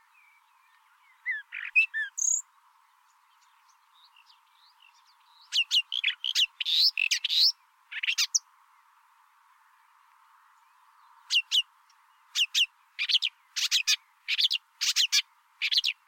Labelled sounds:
Marsh Warbler (Acrocephalus palustris)
- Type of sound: song